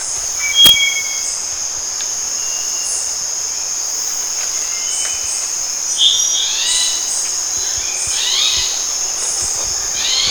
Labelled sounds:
Varied Solitaire (Myadestes coloratus)
- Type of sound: Song
- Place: Cerro Pirre, Darien, Panama
- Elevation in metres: 1550
- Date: 2000-12-28